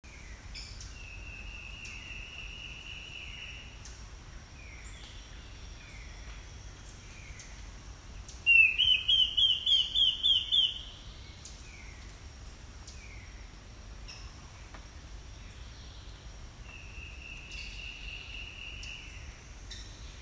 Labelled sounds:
Sooty Antbird (Percnostola fortis)
- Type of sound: song
- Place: Centro de Investigación y Conservación de Río Los Amigos (CICRA), Peru
- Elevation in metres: 260
- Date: 2018-07-13 14:00